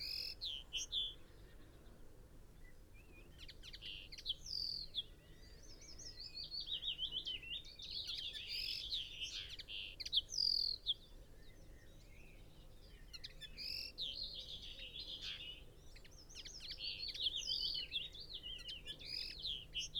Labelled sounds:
Common Linnet (Linaria cannabina)
- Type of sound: song